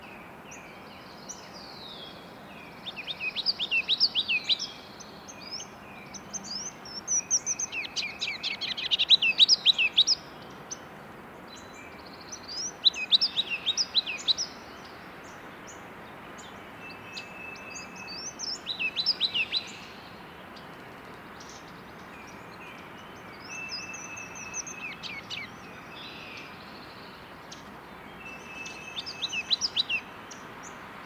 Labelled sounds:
Ruby-crowned Kinglet (Corthylio calendula)
- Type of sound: song
- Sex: male
- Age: adult
- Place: Cow Path Lane, Hollis, Hillsborough County, New Hampshire, United States
- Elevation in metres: 90
- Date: 2021-04-23 06:00